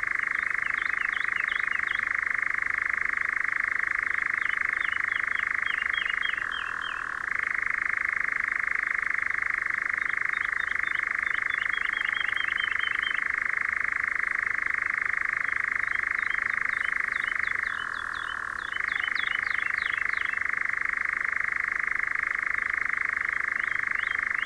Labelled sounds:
European Nightjar (Caprimulgus europaeus)
- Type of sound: song